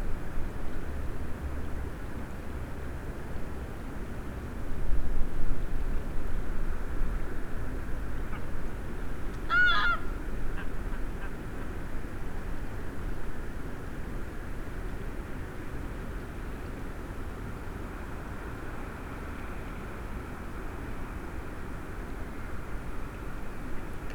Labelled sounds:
Greylag Goose (Anser anser)